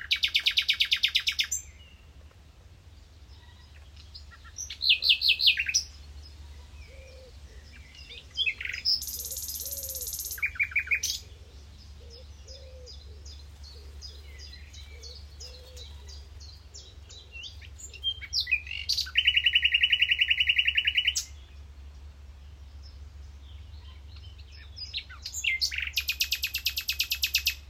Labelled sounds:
Common Nightingale (Luscinia megarhynchos)
- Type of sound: song